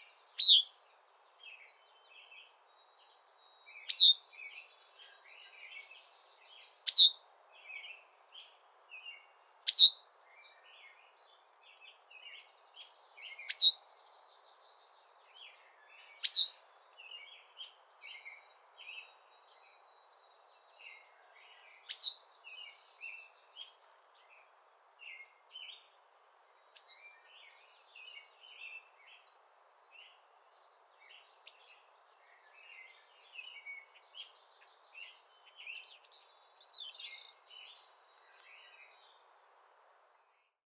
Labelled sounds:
Bicknell's Thrush (Catharus bicknelli)